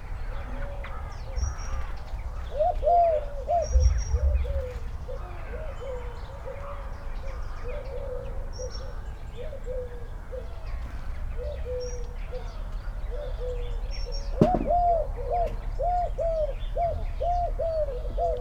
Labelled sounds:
Eurasian Collared Dove (Streptopelia decaocto)